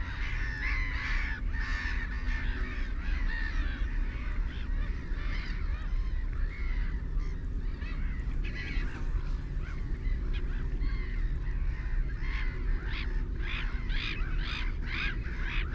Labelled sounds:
Black-headed Gull (Chroicocephalus ridibundus)
- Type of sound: call